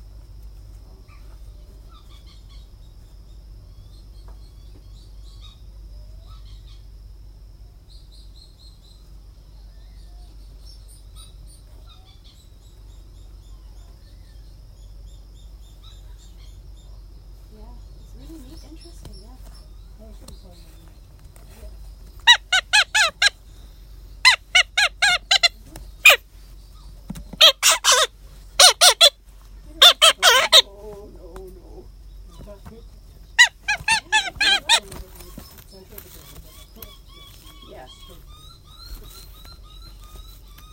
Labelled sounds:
White-necked Petrel (Pterodroma cervicalis)
- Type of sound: call